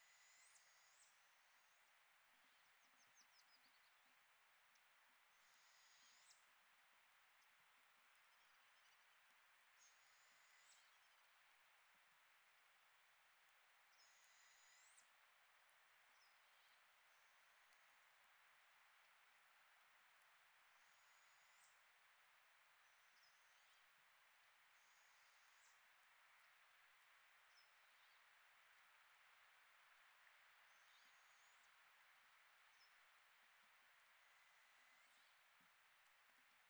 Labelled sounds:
Northern Hawk-Owl (Surnia ulula)